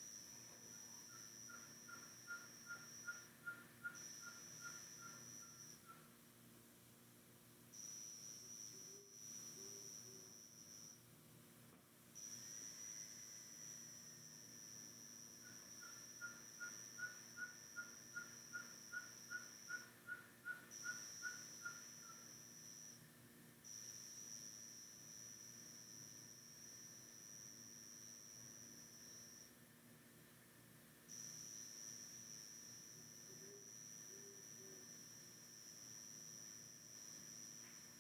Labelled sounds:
Ferruginous Pygmy Owl (Glaucidium brasilianum)
- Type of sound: call